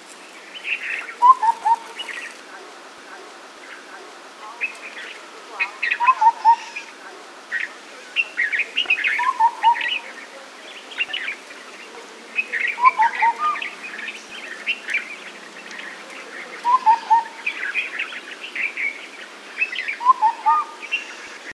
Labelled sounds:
Indian Scimitar Babbler (Pomatorhinus horsfieldii)
- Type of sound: song